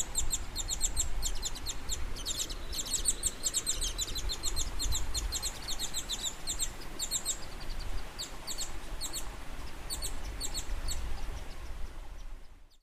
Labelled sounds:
African Silverbill (Euodice cantans)